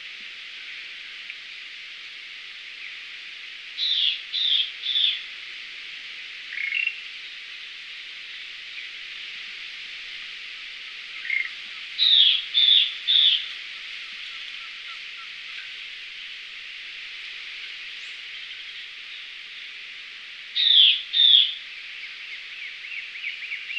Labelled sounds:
Bertoni's Antbird (Drymophila rubricollis)
- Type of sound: alarm call